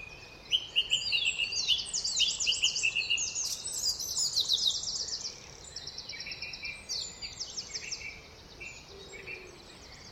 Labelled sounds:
Song Thrush (Turdus philomelos)
- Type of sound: song